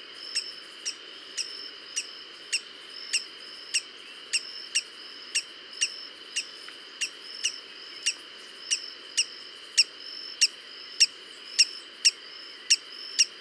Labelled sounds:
White-bellied Mountaingem (Lampornis hemileucus)
- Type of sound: call